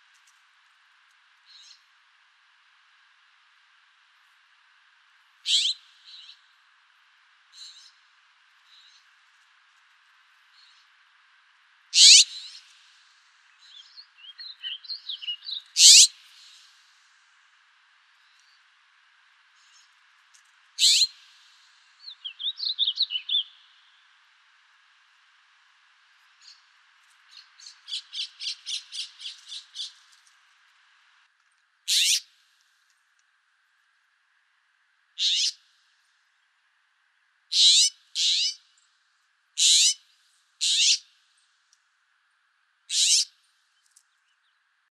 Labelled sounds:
Woodhouse's Scrub Jay (Aphelocoma woodhouseii)
- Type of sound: call